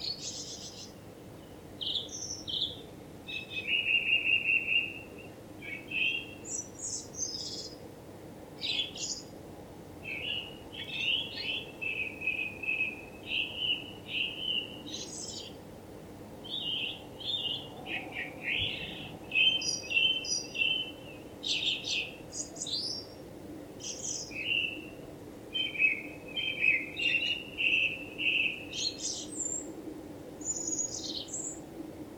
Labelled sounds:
Song Thrush (Turdus philomelos)
- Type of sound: song